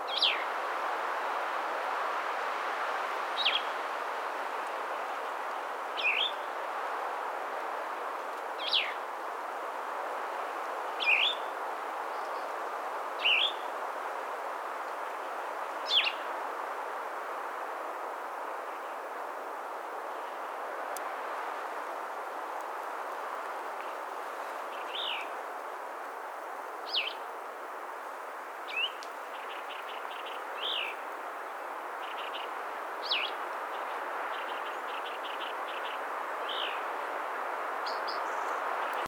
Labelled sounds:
Plumbeous Vireo (Vireo plumbeus)
- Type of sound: song